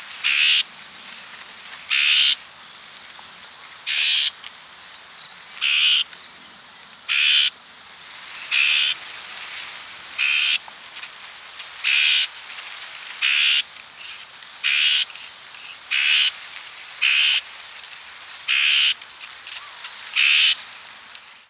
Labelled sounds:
Common Whitethroat (Curruca communis)
- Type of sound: call
- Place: Wetteraukreis (near Nidda), Darmstadt, Hessen, Germany
- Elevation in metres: 130
- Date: 2018-05-31 08:00
- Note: high pass filter, distance 2m